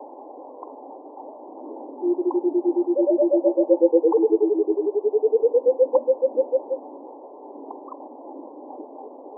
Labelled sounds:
White-browed Coucal (Centropus superciliosus)
- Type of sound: call
- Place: Babati, Manyara Region, Tanzania
- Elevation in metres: 1200
- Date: 2018-06-14 11:00